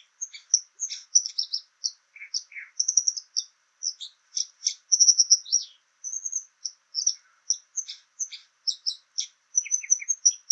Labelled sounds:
White-throated Dipper (Cinclus cinclus)
- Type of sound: song